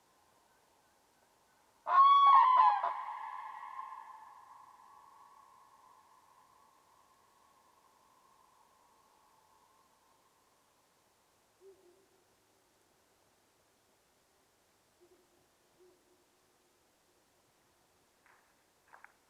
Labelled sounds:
Common Crane (Grus grus)
- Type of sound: call